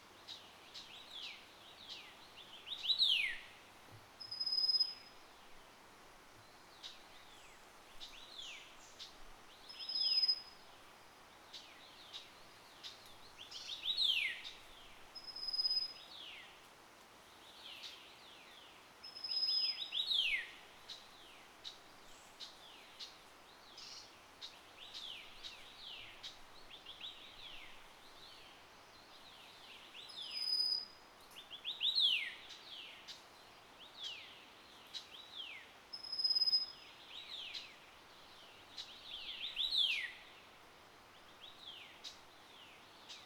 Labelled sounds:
Rufous-faced Warbler (Abroscopus albogularis)